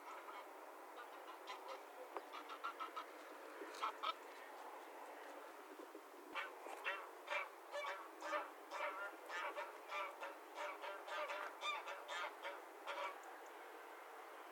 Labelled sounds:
Greylag Goose (Anser anser)